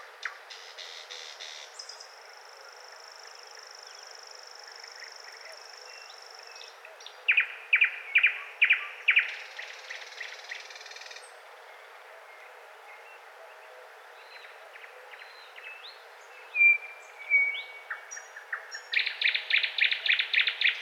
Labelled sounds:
Thrush Nightingale (Luscinia luscinia)
- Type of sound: song